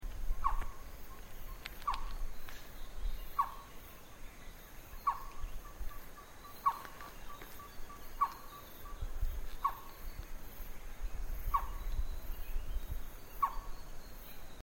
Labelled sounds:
Green Barbet (Stactolaema olivacea)
- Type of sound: call
- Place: Ngoye Forest Reserve, KwaZulu-Natal, South Africa
- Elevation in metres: 420
- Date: 2016-03-17 10:00